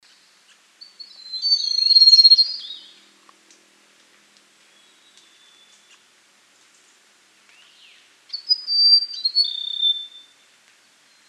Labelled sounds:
Mountain Tailorbird (Phyllergates cucullatus)
- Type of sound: song
- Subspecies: cucullatus
- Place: Mt Ijen access road, Kabupaten Banyuwangi, Jawa Timur, Indonesia
- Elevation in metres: 1500
- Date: 2019-02-20 07:44